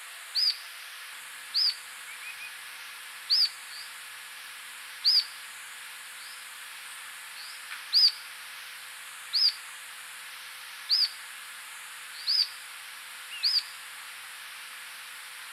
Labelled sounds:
Rough-legged Tyrannulet (Phyllomyias burmeisteri)